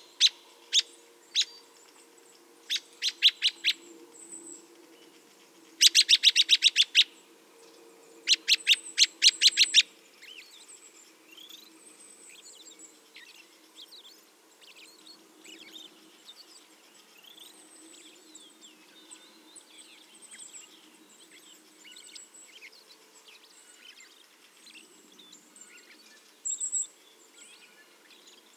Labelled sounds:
American Robin (Turdus migratorius)